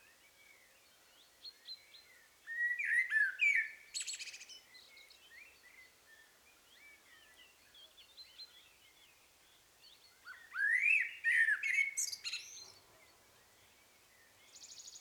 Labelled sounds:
Common Blackbird (Turdus merula)
- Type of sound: song